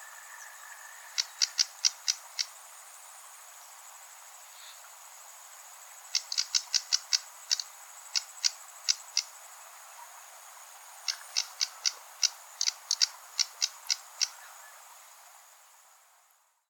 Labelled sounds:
Black-browed Reed Warbler (Acrocephalus bistrigiceps)
- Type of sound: call